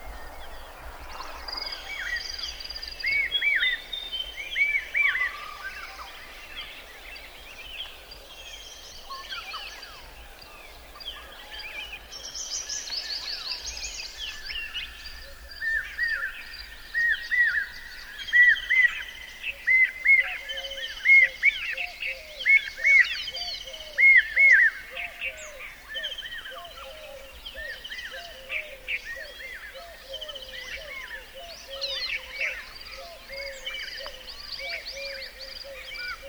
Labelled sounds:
Large Hawk-Cuckoo (Hierococcyx sparverioides)
- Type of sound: song
- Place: Corbett NP, Uttaranchal, India
- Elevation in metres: 600